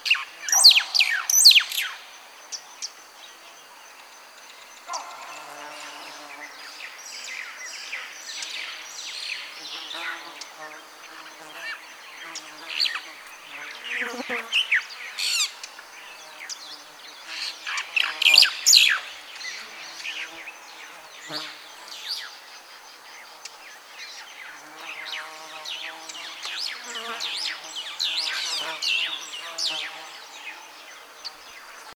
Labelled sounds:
White-browed Sparrow-Weaver (Plocepasser mahali)
- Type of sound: song